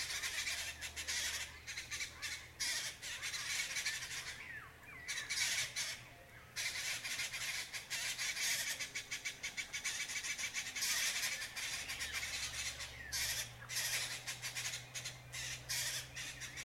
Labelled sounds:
San Blas Jay (Cyanocorax sanblasianus)
- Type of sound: call